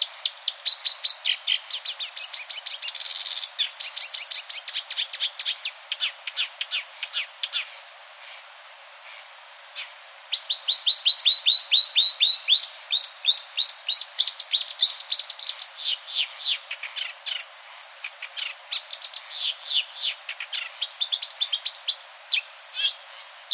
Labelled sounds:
Marsh Warbler (Acrocephalus palustris)